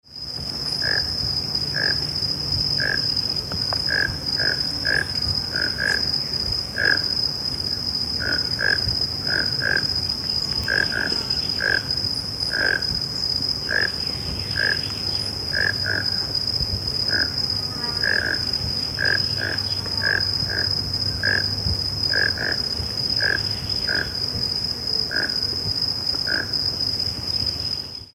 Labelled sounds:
Toco Toucan (Ramphastos toco)
- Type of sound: duet, song
- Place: Jujuy: 6.3 km NW of El Bananal, Argentina
- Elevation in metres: 650
- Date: 2000-02-23 08:45
- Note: Tape ref. (B 100-115)